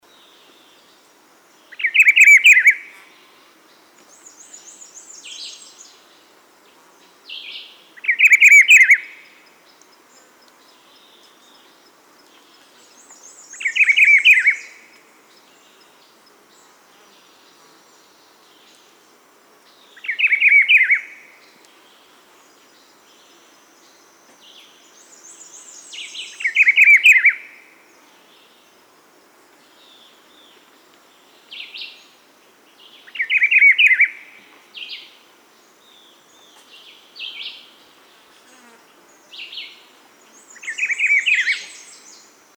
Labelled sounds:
Rufous-browed Peppershrike (Cyclarhis gujanensis)
- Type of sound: song
- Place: Cavernas do Peruaçu National Park, Brazil
- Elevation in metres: 800
- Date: 1999-12-19 12:30